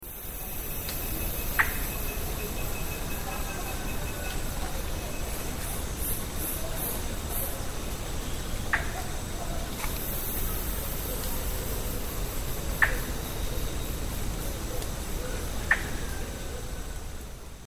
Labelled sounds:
Western Nicator (Nicator chloris)
- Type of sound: call
- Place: Forêt d'Ebogo, Nyong-et-So, Cameroon
- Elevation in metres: 650
- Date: 2012-12-16 14:00